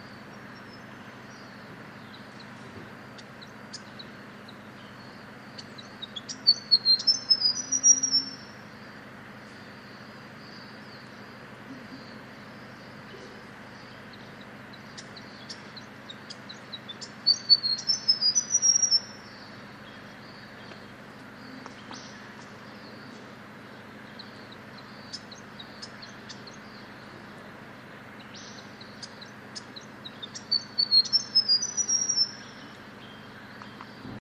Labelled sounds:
Grey Fantail (Rhipidura albiscapa)
- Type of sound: song